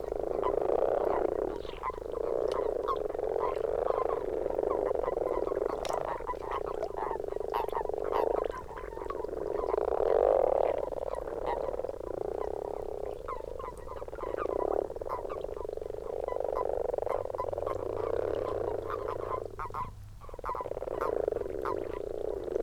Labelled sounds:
Common Frog (Rana temporaria)
- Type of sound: advertisement call